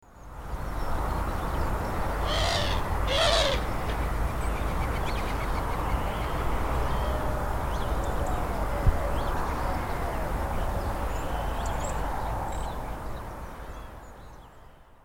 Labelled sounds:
Eurasian Collared Dove (Streptopelia decaocto)
- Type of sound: call
- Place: Old Woking, Surrey, England, United Kingdom
- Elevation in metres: 15